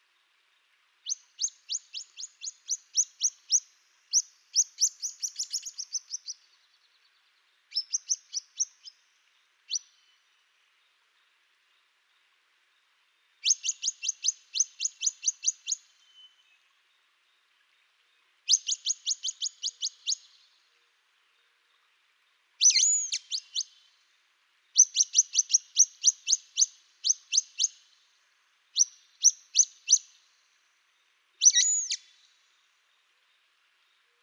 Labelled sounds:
Sulphur-bellied Flycatcher (Myiodynastes luteiventris)